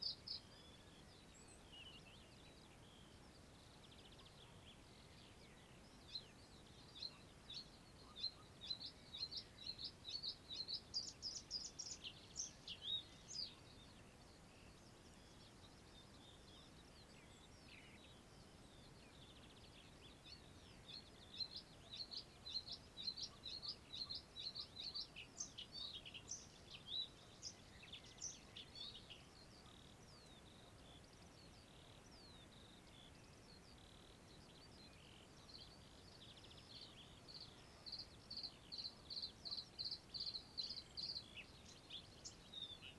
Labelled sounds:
Bluethroat (Luscinia svecica)
- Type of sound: song